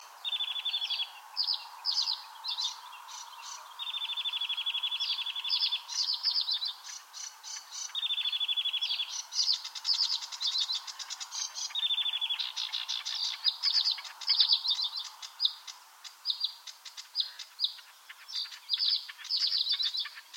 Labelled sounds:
Sedge Warbler (Acrocephalus schoenobaenus)
- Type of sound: song
- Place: Sotkajaervi lintutorni, Hetta, Finland
- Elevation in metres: 280
- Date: 2012-06-29 08:30
- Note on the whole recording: h4n, Telinga stereo Pro-X